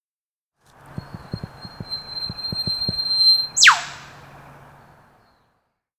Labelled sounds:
Eastern Whipbird (Psophodes olivaceus)
- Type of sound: song
- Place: Malanda Falls (near Malanda), Tablelands Regional, Queensland, Australia
- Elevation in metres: 750
- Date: 2018-07-20 07:30
- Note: One burst, unfiltered